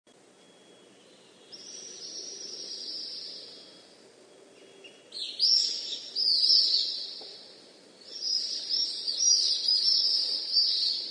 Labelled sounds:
Pallid Swift (Apus pallidus)
- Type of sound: flight call
- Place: Trieste, Provincia di Trieste, Friuli-Venezia Giulia, Italy
- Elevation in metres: 10
- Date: 2014-09-18 18:30